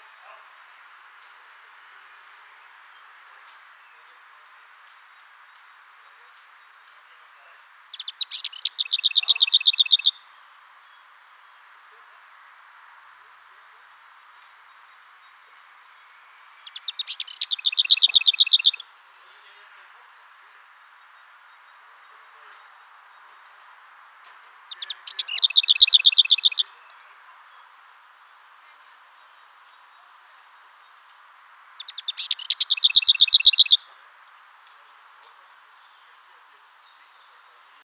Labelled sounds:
Lesser Whitethroat (Curruca curruca)
- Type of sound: song